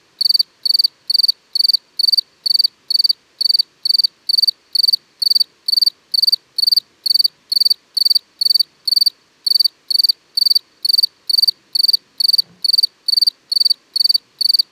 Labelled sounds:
Field Cricket (Gryllus campestris)